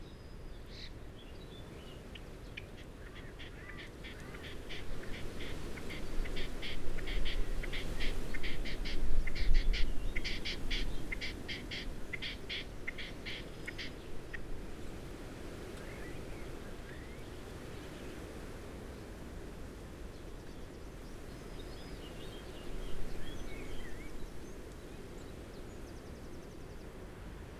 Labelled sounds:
Red-legged Partridge (Alectoris rufa)
- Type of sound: song
- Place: Ryedale District (near West Heslerton), North Yorkshire, England, United Kingdom
- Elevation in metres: 170
- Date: 2015-05-28 06:55
- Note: Red-legged partridge song ... not filtered ... parabolic ... windy